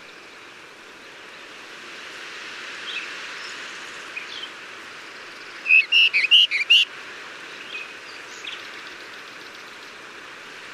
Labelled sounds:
Western Orphean Warbler (Curruca hortensis)
- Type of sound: song